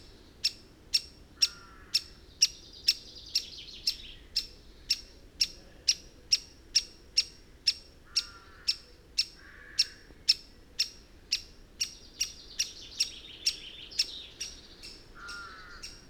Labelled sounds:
Great Spotted Woodpecker (Dendrocopos major)
- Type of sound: alarm call